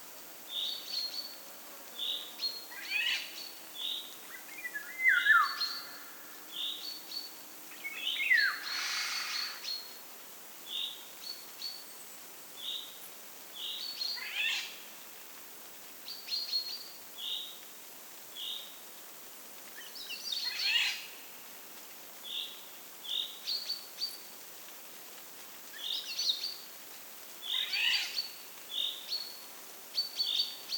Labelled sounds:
Eurasian Golden Oriole (Oriolus oriolus)